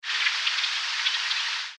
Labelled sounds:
Ticking Doradito (Pseudocolopteryx citreola)
- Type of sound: song
- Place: Rio Carapari, Tartagal, Salta, Argentina
- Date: 2005-09-10